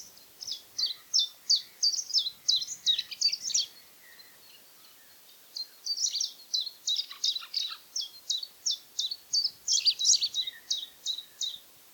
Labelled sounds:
White Wagtail (Motacilla alba)
- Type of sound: song